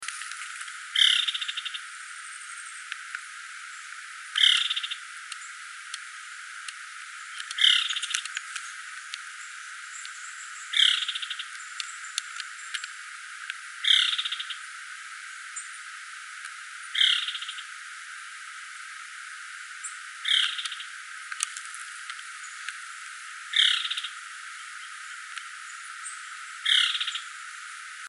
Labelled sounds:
Masked Trogon (Trogon personatus)
- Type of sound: call
- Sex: male
- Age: adult
- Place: Florencia, Caquetá, Colombia
- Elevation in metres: 1600
- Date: 2020-05-20 16:00